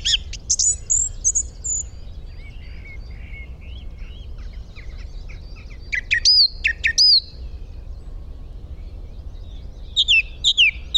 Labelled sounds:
Song Thrush (Turdus philomelos)
- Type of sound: song